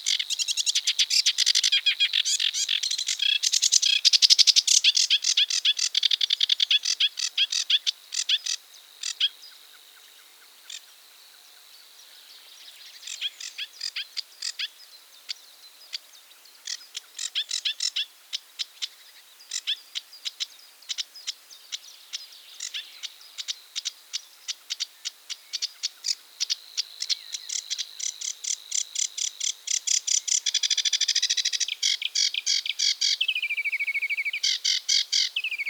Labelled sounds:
Sedge Warbler (Acrocephalus schoenobaenus)